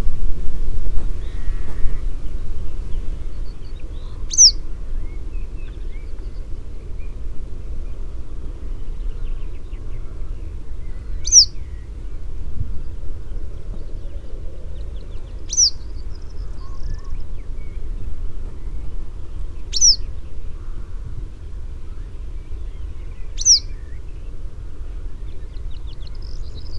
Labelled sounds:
Western Yellow Wagtail (Motacilla flava)
- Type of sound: call